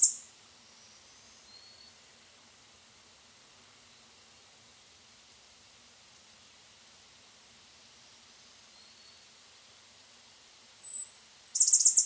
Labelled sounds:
Blackburnian Warbler (Setophaga fusca)
- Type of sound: song